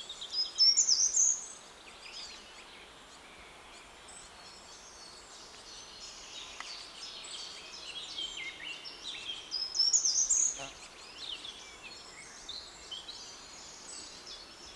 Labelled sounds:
Short-toed Treecreeper (Certhia brachydactyla)